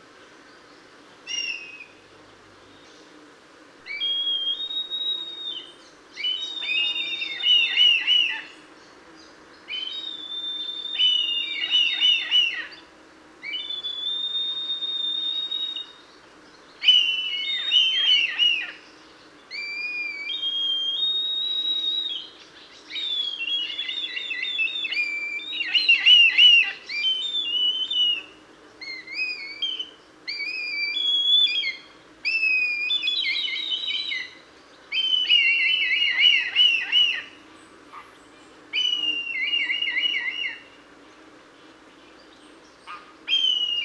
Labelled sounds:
Red Kite (Milvus milvus)
- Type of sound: begging call